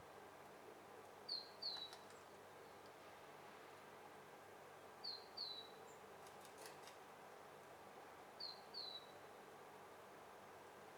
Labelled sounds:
Great Tit (Parus major)
- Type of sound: call
- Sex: male, uncertain
- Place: Great Britain (near London), Greater London, England, United Kingdom
- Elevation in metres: 10
- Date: 2020-04-06 04:00
- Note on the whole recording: High pass filter to reduce air-con noise